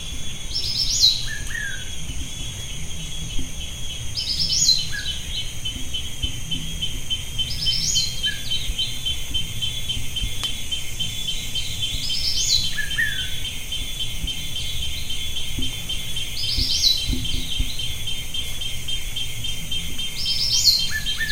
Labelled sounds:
White-breasted Wood Wren (Henicorhina leucosticta)
- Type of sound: song